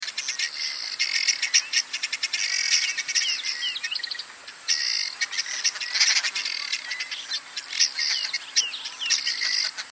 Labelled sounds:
Helmeted Guineafowl (Numida meleagris)
- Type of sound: call
- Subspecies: coronatus
- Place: Pietersburg (Polokwane) Game Preserve, Limpopo, South Africa
- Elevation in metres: 1300
- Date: 2009-12-21 17:00